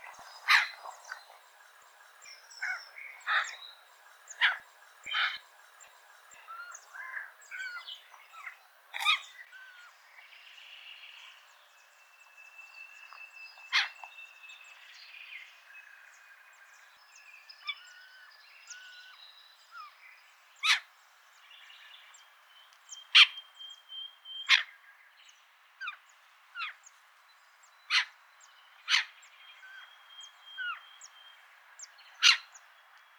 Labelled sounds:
Great Spotted Cuckoo (Clamator glandarius)
- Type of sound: call
- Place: Grosseto, Provincia di Grosseto, Toscana, Italy
- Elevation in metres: 0
- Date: 2015-04-18 10:30